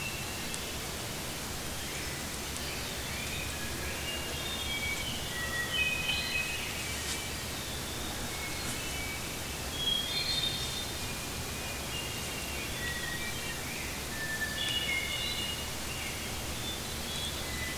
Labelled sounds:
Hermit Thrush (Catharus guttatus)